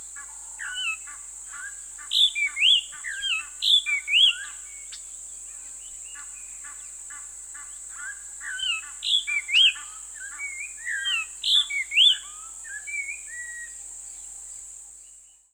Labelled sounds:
Rufous-tailed Palm Thrush (Cichladusa ruficauda)
- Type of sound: song
- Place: Kunene Region, Namibia
- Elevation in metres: 750
- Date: 2018-11-06 08:30